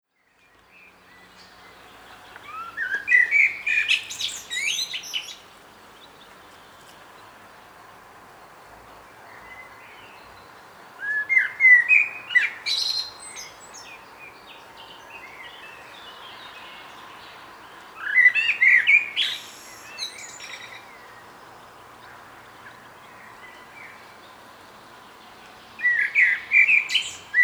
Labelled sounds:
Common Blackbird (Turdus merula)
- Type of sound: song
- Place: Naturpark Stromberg-Heuchelberg, Baden-Württemberg, Germany
- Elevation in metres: 300
- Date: 2015-07-01
- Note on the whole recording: Part 1 of 2 (part 2 XC255018). Edge of forest. Early evening